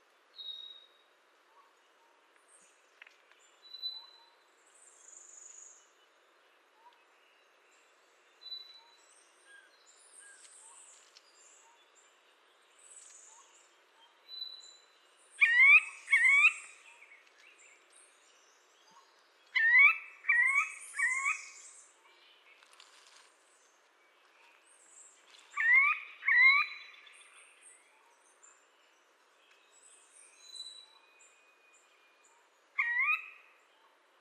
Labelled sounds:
Ruddy Foliage-gleaner (Clibanornis rubiginosus)
- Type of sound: call